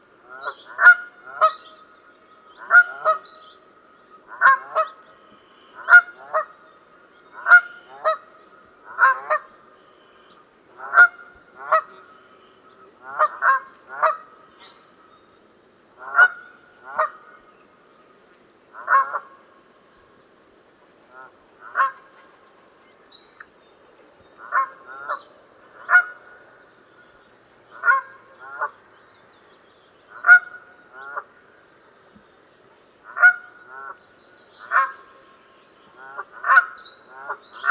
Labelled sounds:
Canada Goose (Branta canadensis)